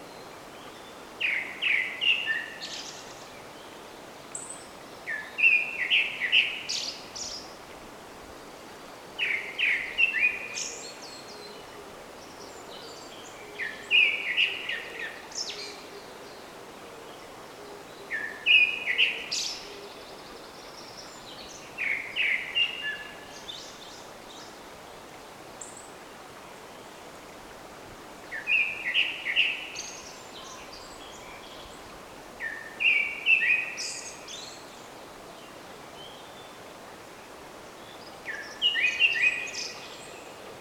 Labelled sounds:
Grey-backed Thrush (Turdus hortulorum)
- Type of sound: song